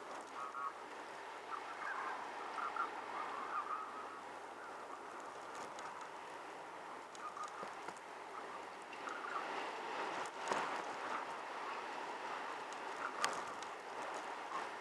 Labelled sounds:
Demoiselle Crane (Grus virgo)
- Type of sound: nocturnal flight call